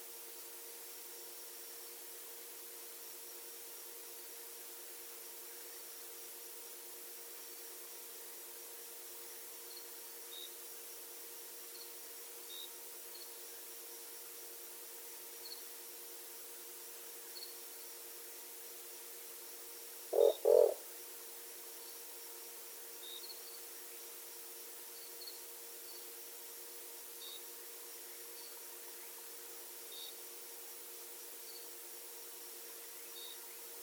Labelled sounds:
Chaco Owl (Strix chacoensis)
- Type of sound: song